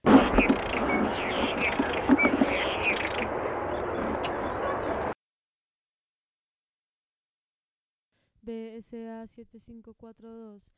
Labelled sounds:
Apolinar's Wren (Cistothorus apolinari)
- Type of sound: song
- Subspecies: apolinari
- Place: Humedal de Tibanica, Bosa, Bogotá D.C., Colombia
- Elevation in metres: 2546
- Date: 2000-06-01